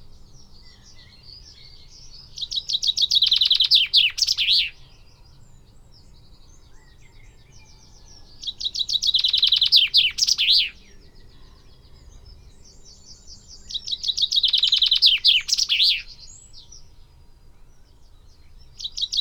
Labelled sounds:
Common Chaffinch (Fringilla coelebs)
- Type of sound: song